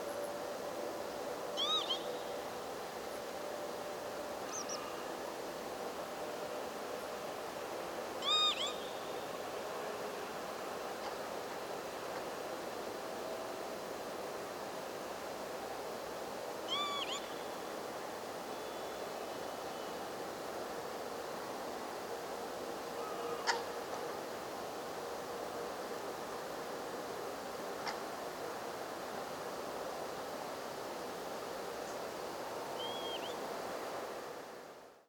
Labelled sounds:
Northern Lapwing (Vanellus vanellus)
- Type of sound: nocturnal flight call